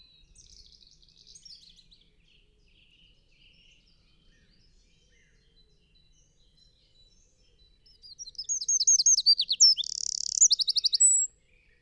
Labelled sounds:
Eurasian Wren (Troglodytes troglodytes)
- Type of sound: song